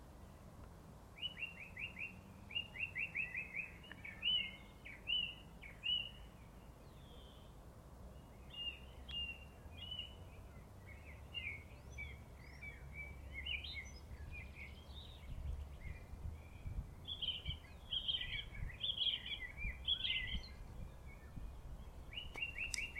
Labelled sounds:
Song Thrush (Turdus philomelos)
- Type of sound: call
- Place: Magdeburg, Sachsen-Anhalt, Germany
- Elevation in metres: 60
- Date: 2015-05-02 15:30
- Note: Leider kann ich dazu nicht viel sagen. Aufgenommen auf dem Westfriedhof in Magdeburg